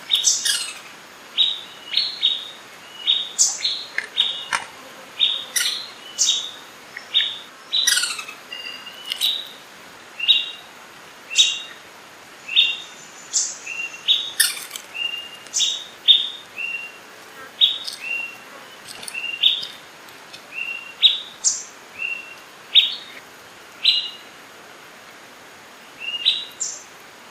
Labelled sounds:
Olivaceous Woodcreeper (Sittasomus griseicapillus)
- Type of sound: call